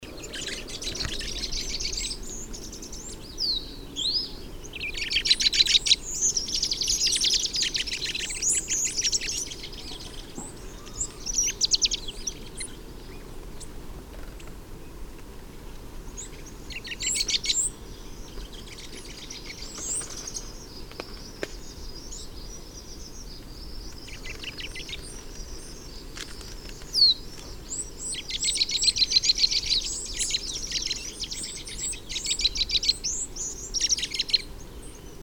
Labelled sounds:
Black-spectacled Brushfinch (Atlapetes melanopsis)
- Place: Chucho Acha, Peru
- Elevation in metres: 3050
- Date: 2007-05-28